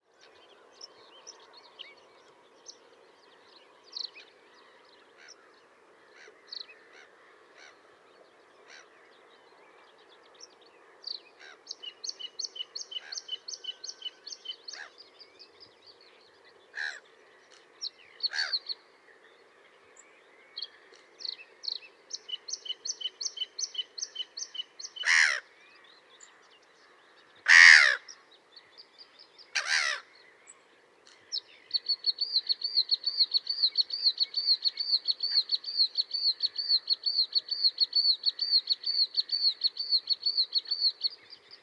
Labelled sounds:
Bluethroat (Luscinia svecica)
- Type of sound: song
- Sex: male
- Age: adult
- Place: Arrondissement des Sables-d'Olonne (near Noirmoutier-en-l'Île), Vendée, Pays de la Loire, France
- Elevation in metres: 0
- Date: 2022-04-14 06:00
- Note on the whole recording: Dodotronic stereo parabolic mic (2xAOM-5024L) + Tascam DR05X